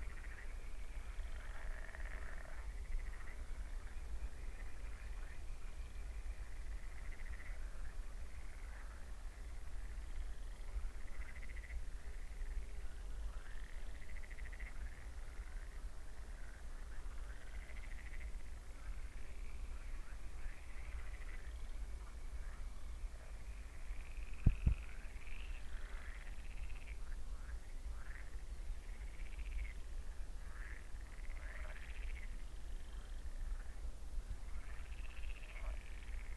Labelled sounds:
Baillon's Crake (Zapornia pusilla)